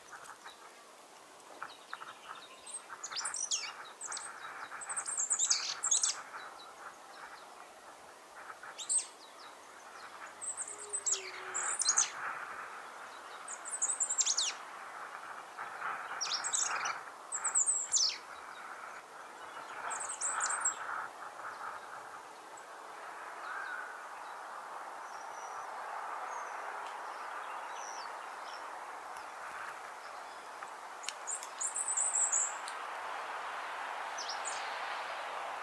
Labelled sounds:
Goldcrest (Regulus regulus)
- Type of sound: song